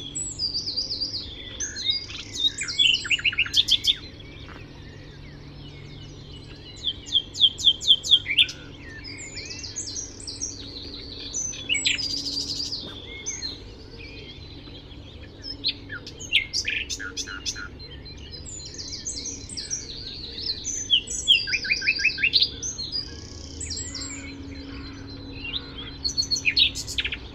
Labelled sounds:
Common Nightingale (Luscinia megarhynchos)
- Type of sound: song